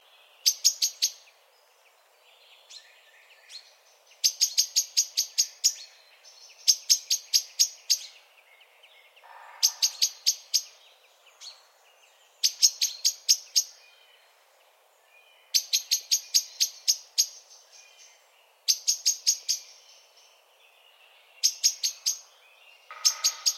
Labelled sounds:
Common Blackbird (Turdus merula)
- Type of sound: call
- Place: Corcelles-Cormondrèche, Boudry, Canton of Neuchâtel, Switzerland
- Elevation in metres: 700
- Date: 2016-03-10 8:20